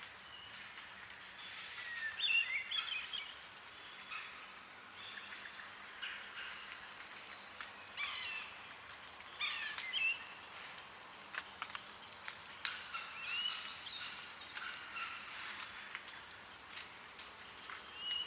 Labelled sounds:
Hermit Thrush (Catharus guttatus)